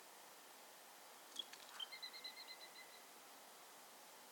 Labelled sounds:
Little Grebe (Tachybaptus ruficollis)
- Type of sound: nocturnal flight call
- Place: Coulaines, Sarthe, Pays de la Loire, France
- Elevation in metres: 50
- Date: 2021-02-20 20:00